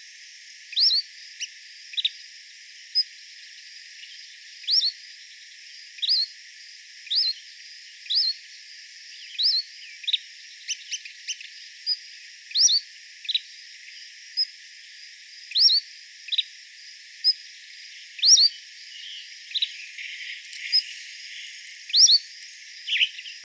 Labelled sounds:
Cordilleran Flycatcher (Empidonax occidentalis)